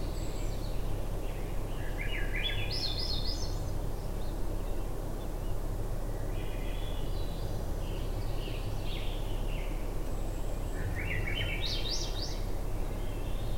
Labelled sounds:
Swainson's Thrush (Catharus ustulatus)
- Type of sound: song